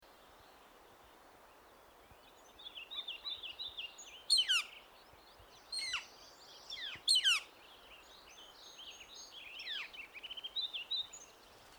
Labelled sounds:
Northern Flicker (Colaptes auratus)
- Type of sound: call
- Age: juvenile
- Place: Mt. Haggin WMA - German Gulch access, Silver Bow County, Montana, United States
- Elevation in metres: 1700
- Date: 2013-06-25 07:40
- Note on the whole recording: Natural vocalizations ("klear" calls) by a family of Red-shafted Flickers. A nestling calls with head poking out of the cavity while an adult and fledgling respond. Cavity presumably fledged earlier in the morning. Recording not modified